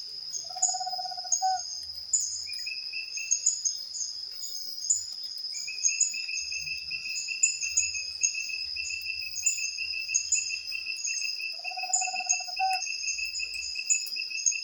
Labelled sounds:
Tropical Screech Owl (Megascops choliba)
- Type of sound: song